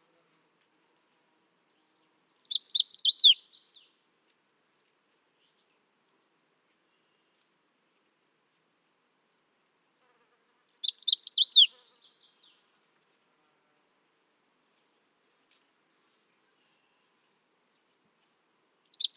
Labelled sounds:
Magnolia Warbler (Setophaga magnolia)
- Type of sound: song